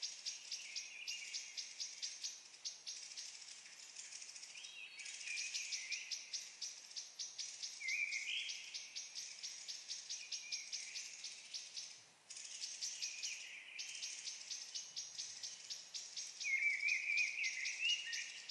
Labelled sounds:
Mistle Thrush (Turdus viscivorus)